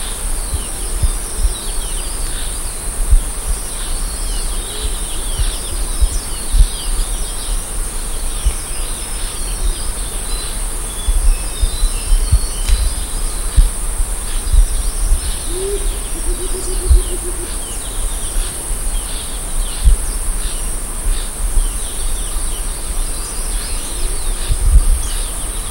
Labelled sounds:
Pink-headed Fruit Dove (Ptilinopus porphyreus)
- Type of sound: song